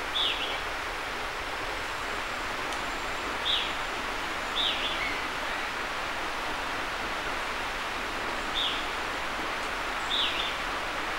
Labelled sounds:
Euler's Flycatcher (Lathrotriccus euleri)
- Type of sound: dawn song